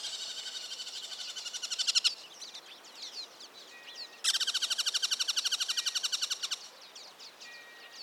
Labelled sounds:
Grey-headed Kingfisher (Halcyon leucocephala)
- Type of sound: call
- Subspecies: acteon
- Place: Ribeira Seca, Santa Cruz, Cape Verde
- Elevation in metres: 100
- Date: 2022-03-16 10:00